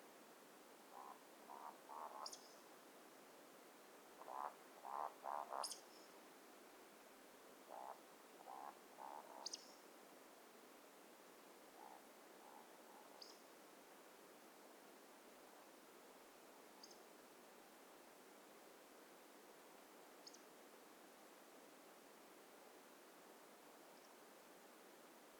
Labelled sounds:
Eurasian Woodcock (Scolopax rusticola)
- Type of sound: flight call
- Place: Stolowe Mts. NP, Kudowa-Zdrój, kłodzki, Województwo dolnośląskie, Poland
- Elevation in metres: 750
- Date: 2021-06-10 20:10
- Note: boreal forest (probably 2 different males)